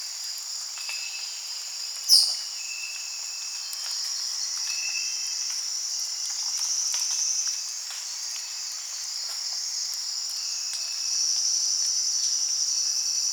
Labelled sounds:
American Pygmy Kingfisher (Chloroceryle aenea)
- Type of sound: call
- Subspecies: aenea
- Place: Sani Lodge, Sucumbíos, Ecuador
- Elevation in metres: 240
- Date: 2019-06-26 09:00
- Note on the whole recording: same ind. XC484396